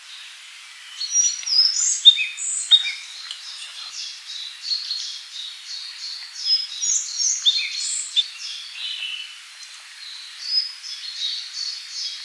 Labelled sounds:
Collared Flycatcher (Ficedula albicollis)
- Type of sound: mimicry, song
- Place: Zommange, Moselle, Grand Est, France
- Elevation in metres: 240
- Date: 2017-06-04 17:00
- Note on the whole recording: Classical song, then imitation of Blackcap (Sylvia atricapilla) and Great Tit (Parus major)